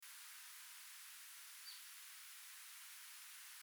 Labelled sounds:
Ortolan Bunting (Emberiza hortulana)
- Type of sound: flight call, nocturnal flight call
- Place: Otegem, Belgium
- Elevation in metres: 30
- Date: 2023-08-23 22:52
- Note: 'tew' call